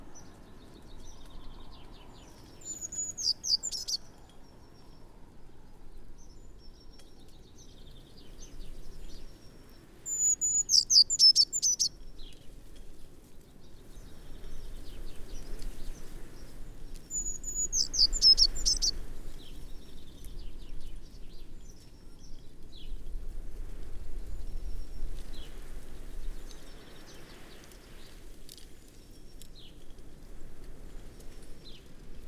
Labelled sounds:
Eurasian Blue Tit (Cyanistes caeruleus)
- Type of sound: call, song
- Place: Ryedale District (near Helperthorpe), North Yorkshire, England, United Kingdom
- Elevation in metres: 80
- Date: 2017-04-12 06:05